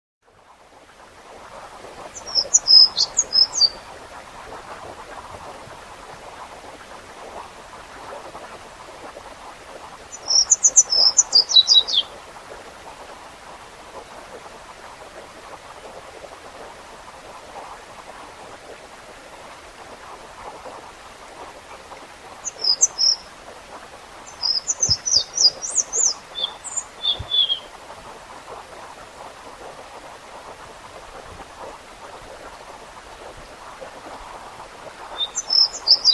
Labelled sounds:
Semicollared Flycatcher (Ficedula semitorquata)
- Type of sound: song
- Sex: male
- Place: Tatkovets, Dyulevo, Pazardzhik Province, Bulgaria
- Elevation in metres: 460
- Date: 2017-04-14 19:25